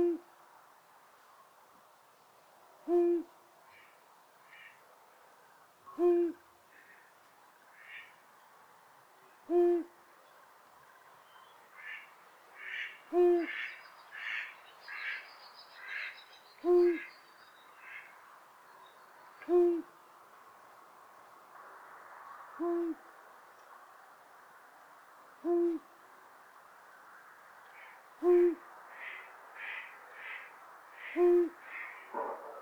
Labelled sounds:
Long-eared Owl (Asio otus)
- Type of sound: call